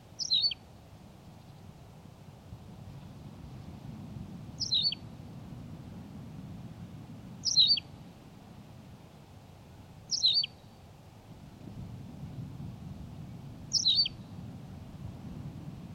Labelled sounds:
Tawny Pipit (Anthus campestris)
- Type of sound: song